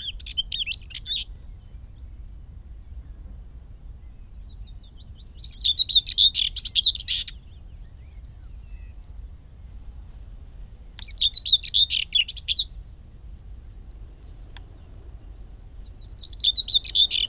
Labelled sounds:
Common Whitethroat (Curruca communis)